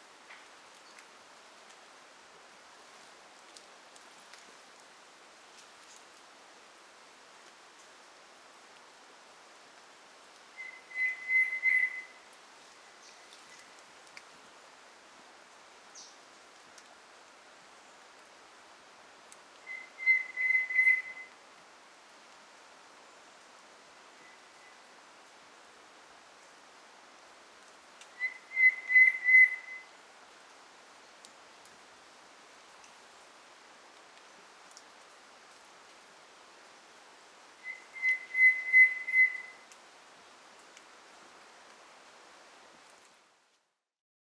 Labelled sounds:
Black Pitohui (Melanorectes nigrescens)
- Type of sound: call